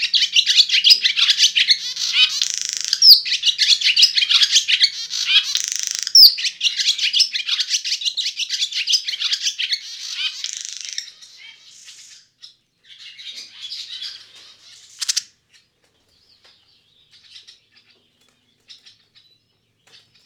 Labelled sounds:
Barn Swallow (Hirundo rustica)